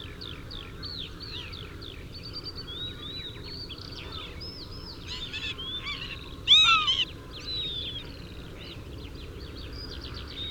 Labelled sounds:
Northern Lapwing (Vanellus vanellus)